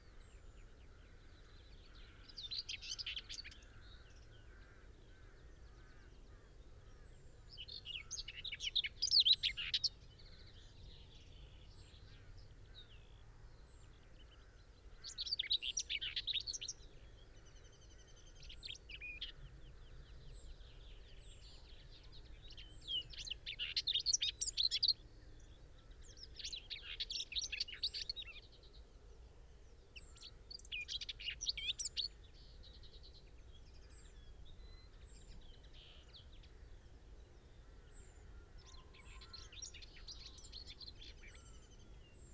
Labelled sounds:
Common Whitethroat (Curruca communis)
- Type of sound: song
- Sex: male
- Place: Ryedale District (near Helperthorpe), North Yorkshire, England, United Kingdom
- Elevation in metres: 80
- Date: 2014-04-30 06:38